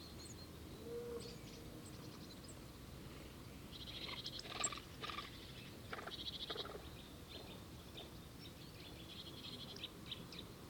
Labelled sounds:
Hawfinch (Coccothraustes coccothraustes)
- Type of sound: flight call
- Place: Arrondissement de Château-Gontier (near Renazé), Mayenne, Pays de la Loire, France
- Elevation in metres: 90
- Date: 2021-08-26 09:00